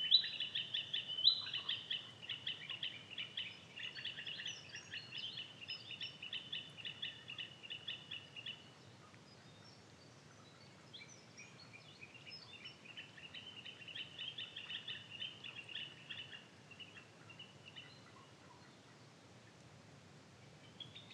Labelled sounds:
Green Sandpiper (Tringa ochropus)
- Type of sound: song